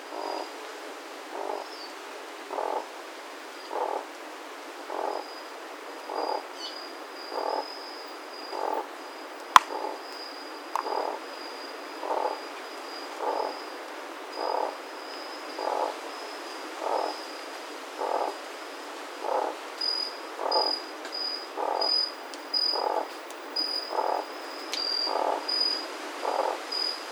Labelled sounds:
Seychelles Scops Owl (Otus insularis)
- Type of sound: song